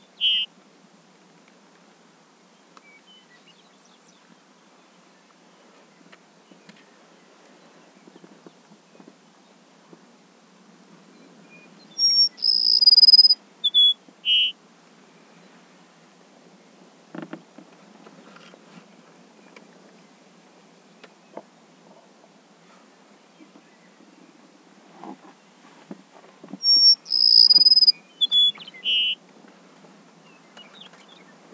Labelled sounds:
Cassin's Sparrow (Peucaea cassinii)
- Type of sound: song